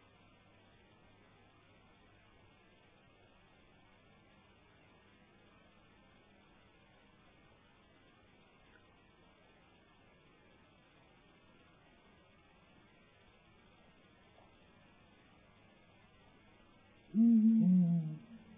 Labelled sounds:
Blakiston's Fish Owl (Bubo blakistoni)
- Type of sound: duet